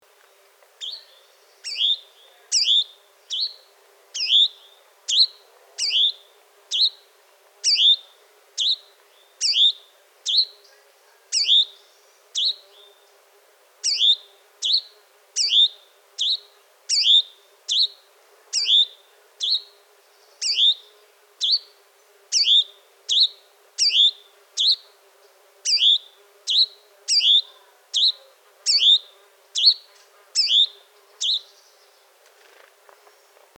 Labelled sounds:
Hutton's Vireo (Vireo huttoni)
- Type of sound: song
- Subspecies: huttoni
- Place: Prisoner's Harbor, Santa Cruz Island, Santa Barbara Co., California, United States
- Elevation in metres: 20
- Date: 2009-01-06 12:30